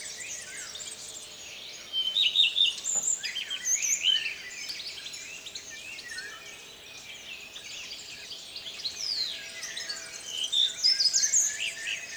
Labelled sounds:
Common Redstart (Phoenicurus phoenicurus)
- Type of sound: song